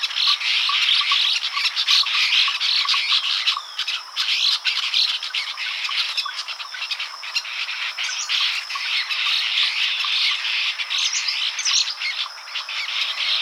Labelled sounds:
Blue-winged Minla (Actinodura cyanouroptera)
- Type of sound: call